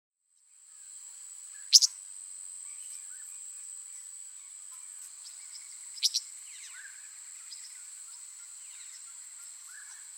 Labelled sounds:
Tawny Grassbird (Cincloramphus timoriensis)
- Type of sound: call
- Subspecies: alisteri
- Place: Glen Allyn, Tablelands Regional, Queensland, Australia
- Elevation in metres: 800
- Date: 2020-01-15 08:30